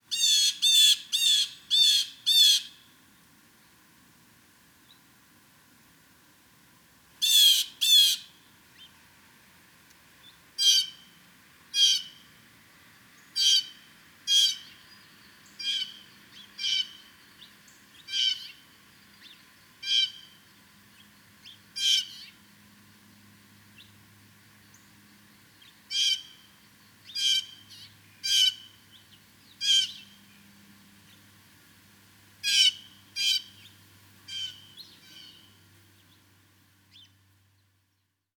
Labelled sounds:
Blue Jay (Cyanocitta cristata)
- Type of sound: call
- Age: adult
- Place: Toronto, Toronto Division, Ontario, Canada
- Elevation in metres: 120
- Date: 2021-09-13 14:00
- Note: Homemade parabolic with EM272s